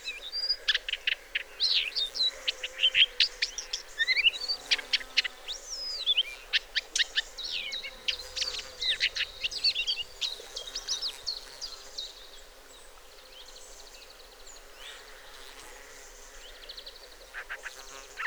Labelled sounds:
Red-backed Shrike (Lanius collurio)
- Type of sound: subsong